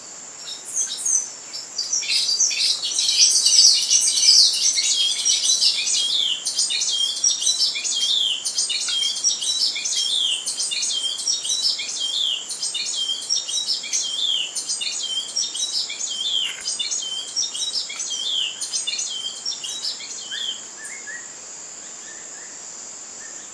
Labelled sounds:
Magpie Tanager (Cissopis leverianus)
- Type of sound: song
- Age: adult
- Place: Nerópolis, Goiás-Fundação Paulo de Tarso, Brazil
- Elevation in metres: 850
- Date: 2021-05-27 15:53